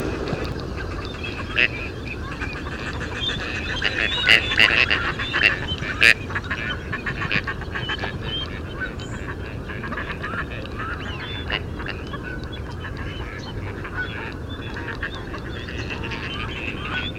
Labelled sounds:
Gadwall (Mareca strepera)
- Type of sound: call
- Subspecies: strepera
- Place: Benschop, Oudewater, Utrecht, Netherlands
- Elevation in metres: 0
- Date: 2021-01-23 09:15